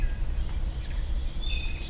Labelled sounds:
American Redstart (Setophaga ruticilla)
- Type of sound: Song
- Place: Michigan, Waterloo SRA, United States
- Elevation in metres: 250
- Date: 2008-05-23 10:00